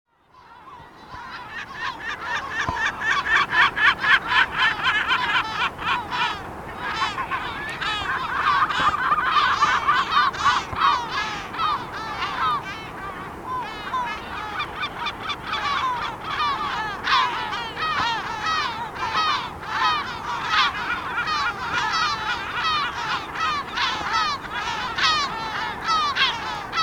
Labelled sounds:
Lesser Black-backed Gull (Larus fuscus)
- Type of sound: call, several call types
- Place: Skomer, close to the Wardens House., United Kingdom
- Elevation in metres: 0
- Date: 1983-04-29